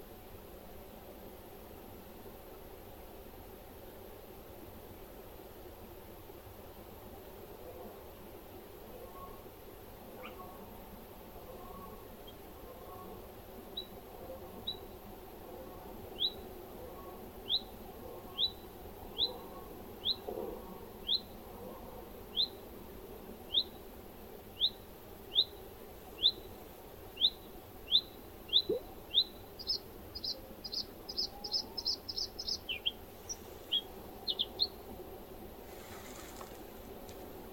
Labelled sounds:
Bluethroat (Luscinia svecica)
- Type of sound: song